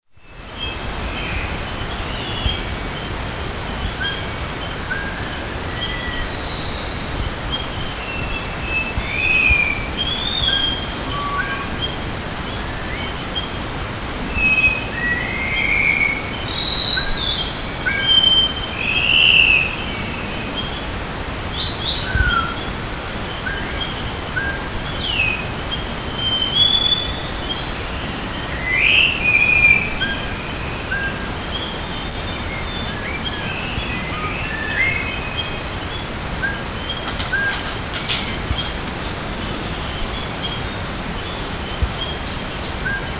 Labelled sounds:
Taiwan Whistling Thrush (Myophonus insularis)
- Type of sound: song
- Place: Datieliao Gu Dao, Daxi Township, Taoyuan County, Taiwan
- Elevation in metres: 350
- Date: 2009-04-12 05:00